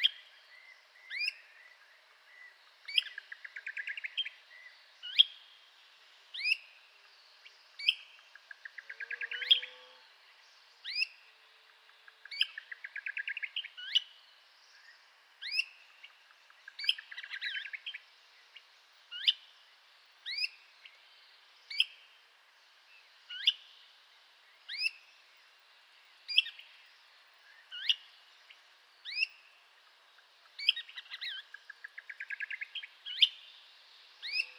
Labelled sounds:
Nutting's Flycatcher (Myiarchus nuttingi)
- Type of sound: dawn song